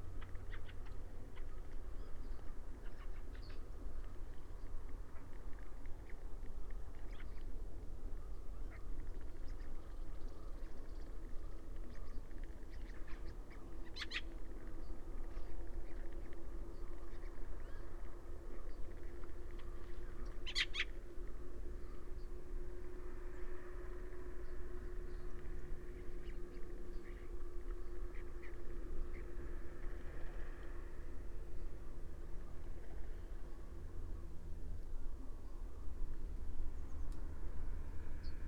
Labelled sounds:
Fieldfare (Turdus pilaris)